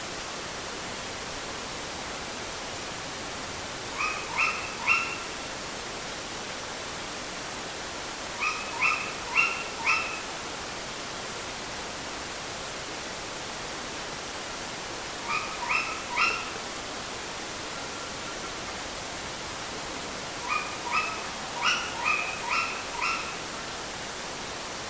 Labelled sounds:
Tawny Owl (Strix aluco)
- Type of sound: call